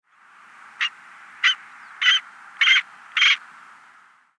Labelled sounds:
Southern Black Korhaan (Afrotis afra)
- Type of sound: call
- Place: Langebaan Country Estate, Western Cape, South Africa
- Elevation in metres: 10
- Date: 2017-06-27 08:00
- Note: A fragment of the total extended 'song'. All the males in the area were giving these partial calls throughout the morning, but no full songs or display flights yet. Probably too early in the season still. Quite heavily filtered